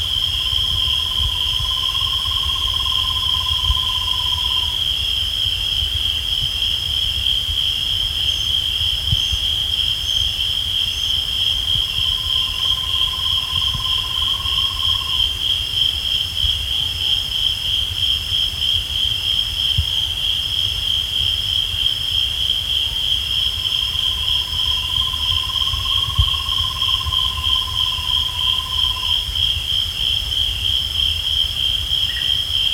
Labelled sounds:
Buff-fronted Owl (Aegolius harrisii)
- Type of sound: song